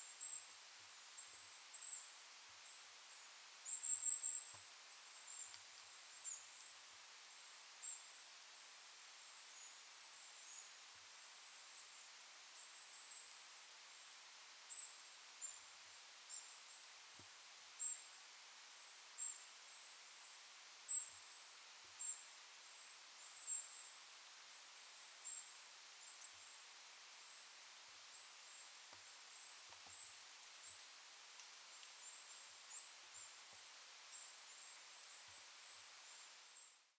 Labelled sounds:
Goldcrest (Regulus regulus)
- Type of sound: call